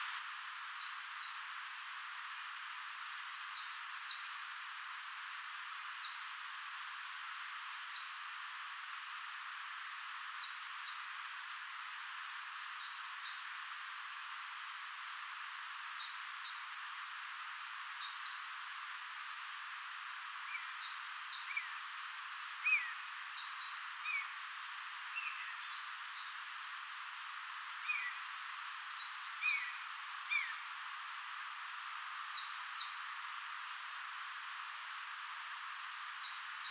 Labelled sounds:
Marsh Tit (Poecile palustris)
- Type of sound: call
- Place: Siebentischwald, Augsburg, Bavarian Swabia, Bavaria(negra I), Germany
- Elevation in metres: 500
- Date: 2016-01-14 12:00
- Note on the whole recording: - in mixed forest -- sound was trapped